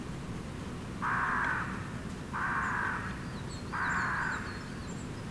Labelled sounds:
Carrion Crow (Corvus corone)
- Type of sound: call
- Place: Baikal Ringing Station, Tankhoy, Irkutsk, Russian Federation
- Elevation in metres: 440
- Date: 2018-05-19 17:05